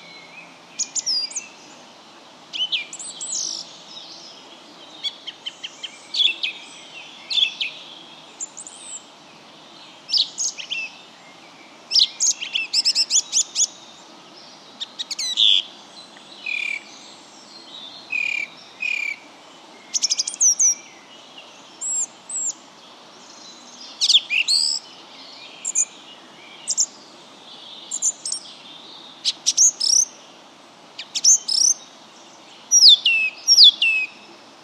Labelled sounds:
Song Thrush (Turdus philomelos)
- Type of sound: song